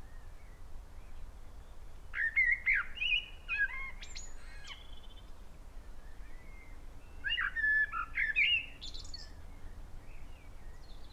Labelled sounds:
Common Blackbird (Turdus merula)
- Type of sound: song